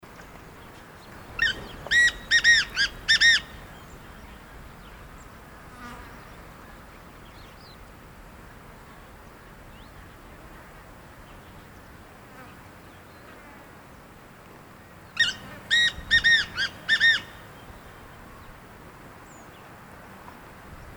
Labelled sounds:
Black Francolin (Francolinus francolinus)
- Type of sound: song
- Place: Mandria, Paphos, Cyprus
- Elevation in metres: 10
- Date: 2019-10-29 09:00